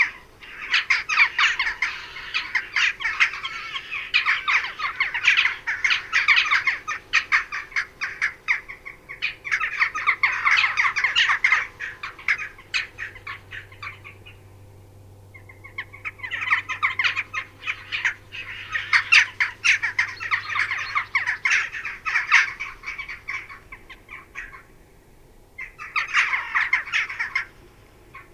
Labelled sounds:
Western Jackdaw (Coloeus monedula)
- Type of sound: call